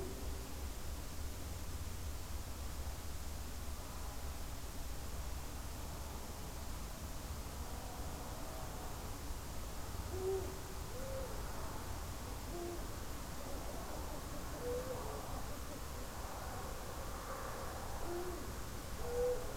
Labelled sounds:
Eurasian Eagle-Owl (Bubo bubo)
- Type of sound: song